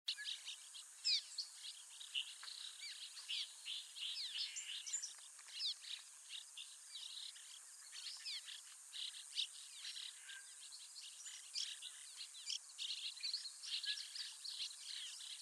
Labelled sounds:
American Cliff Swallow (Petrochelidon pyrrhonota)
- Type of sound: call
- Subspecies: melanogaster
- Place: Road to Santa Rosa at km 243 on Hwy 16, Sonora, Mexico
- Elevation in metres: 800
- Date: 2018-07-29 09:38
- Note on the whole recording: interval shortened at 0:40, after which perhaps slight alarm at my presence near the colony, which was under a bridge, but mostly just calling while foraging in circular flights, and at 2:32; melanogaster